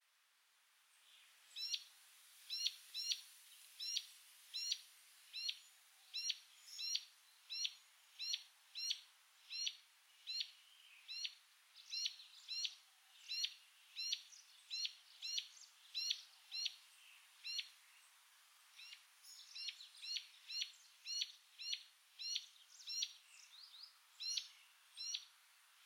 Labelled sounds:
Grey-backed Camaroptera (Camaroptera brevicaudata)
- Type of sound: song
- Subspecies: brevicaudata
- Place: Lac Rose, Rufisque, Senegal
- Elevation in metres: 2
- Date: 2015-08-09 14:30